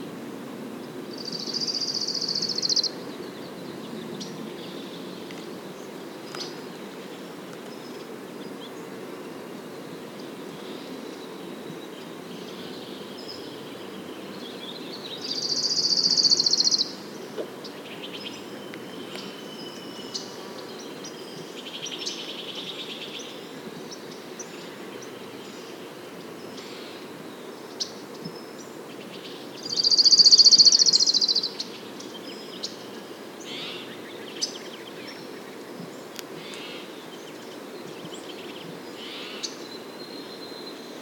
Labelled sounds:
Orange-crowned Warbler (Leiothlypis celata)
- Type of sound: song
- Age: adult
- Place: San Dimas Canyon, San Gabriel Mountains, Los Angeles County, California, United States
- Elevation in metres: 440
- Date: 2020-03-29 11:50
- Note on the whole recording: Heard singing in canyon live oaks in a deep canyon. Equipment: Sony PCM-M10, Sennheiser ME62, and a Telinga 22 inch parabola hand-held. Edits: trimmed and normalized to -3 dB